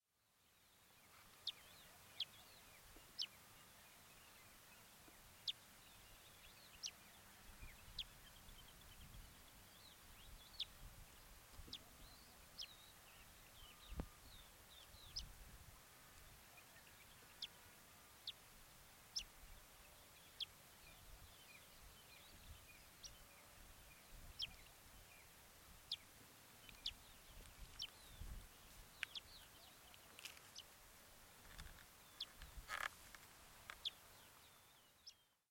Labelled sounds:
Black-crowned Sparrow-Lark (Eremopterix nigriceps)
- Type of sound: call
- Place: Dubai, United Arab Emirates
- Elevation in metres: 70
- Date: 2018-03-03 10:00
- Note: Calling bird on track. High pass filter applied. Natural calls of this species rather quiet